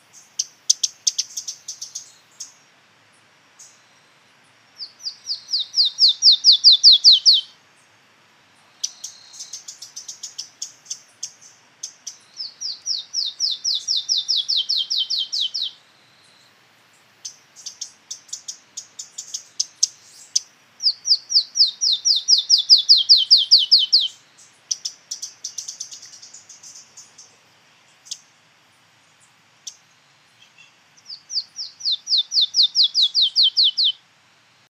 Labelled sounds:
Cuzco Warbler (Myiothlypis chrysogaster)